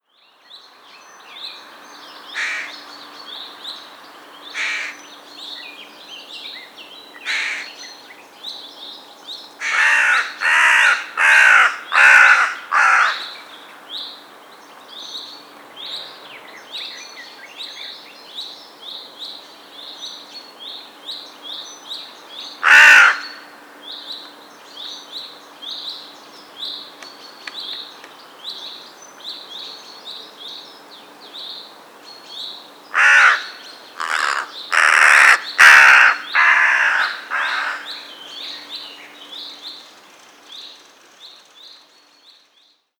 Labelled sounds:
Hooded Crow (Corvus cornix)
- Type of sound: alarm call, call
- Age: adult, juvenile
- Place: Kallvik, Helsinki, Uusimaa, Finland
- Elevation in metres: 10
- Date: 2020-06-02 07:30
- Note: First a juvenile calling, then adults alarming